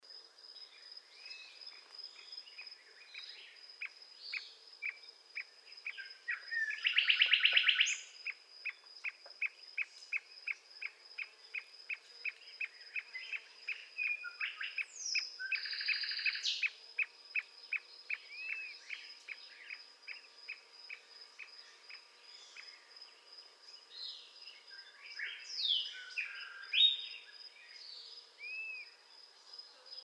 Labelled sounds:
Squirrel Cuckoo (Piaya cayana)
- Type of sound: song
- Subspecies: mexicana
- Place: Minas Nuevas, Álamos, Sonora, Mexico
- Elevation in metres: 500
- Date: 2018-07-26 08:29